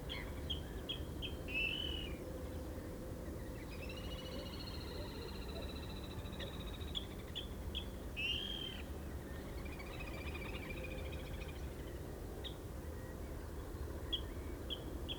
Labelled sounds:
Water Rail (Rallus aquaticus)